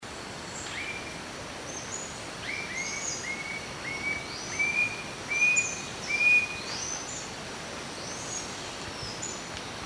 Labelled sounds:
Coppery-chested Jacamar (Galbula pastazae)
- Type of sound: song
- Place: Napo: Napo Galeras, Ecuador
- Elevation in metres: 1175
- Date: 2005-10-02 09:00